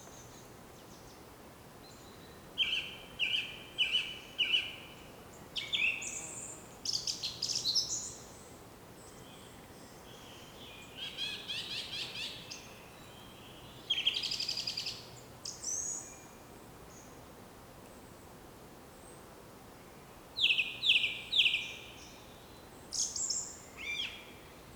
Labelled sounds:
Song Thrush (Turdus philomelos)
- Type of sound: song